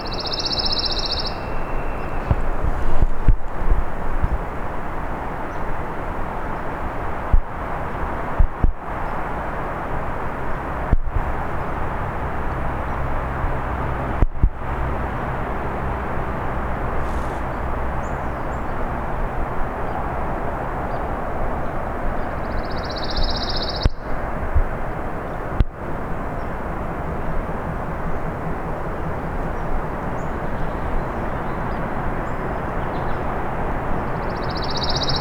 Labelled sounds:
Pine Warbler (Setophaga pinus)
- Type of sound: song